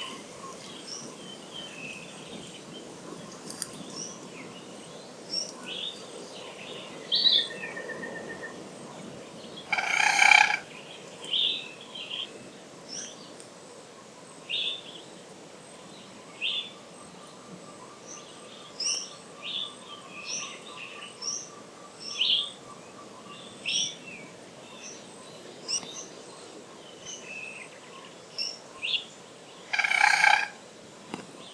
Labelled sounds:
African Broadbill (Smithornis capensis)
- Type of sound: flight call